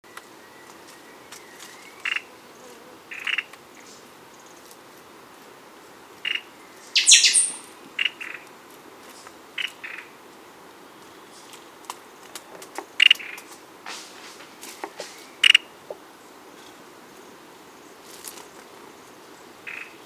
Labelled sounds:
Ochre-faced Tody-Flycatcher (Poecilotriccus plumbeiceps)
- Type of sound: call
- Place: Intervales State Park. Carmo road, Brazil
- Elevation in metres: 900
- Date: 2002-08-13 07:58
- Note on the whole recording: montane forest - two birds moving along the edge of bamboo, 5-6 m above ground